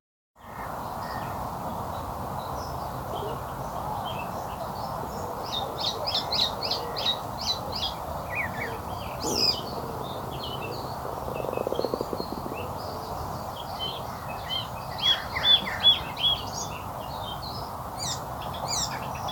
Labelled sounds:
Icterine Warbler (Hippolais icterina)
- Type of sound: song
- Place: Arrondissement Antwerpen (near Antwerpen), Antwerpen, Vlaams Gewest, Belgium
- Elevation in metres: 10
- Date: 2019-05-29